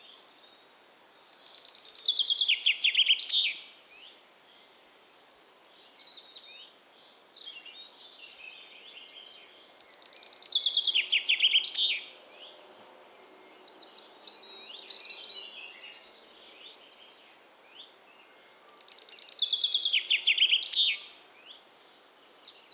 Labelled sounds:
Common Chaffinch (Fringilla coelebs)
- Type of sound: song